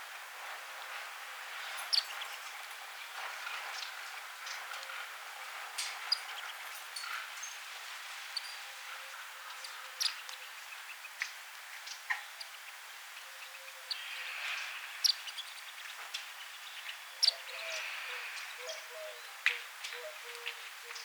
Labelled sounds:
Indian Silverbill (Euodice malabarica)